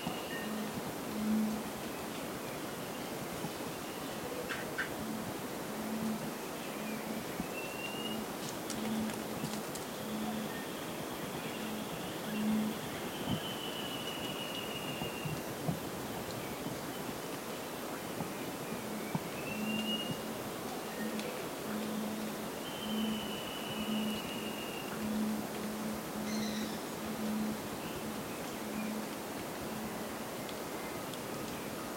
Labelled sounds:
Red-ruffed Fruitcrow (Pyroderus scutatus)
- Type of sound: song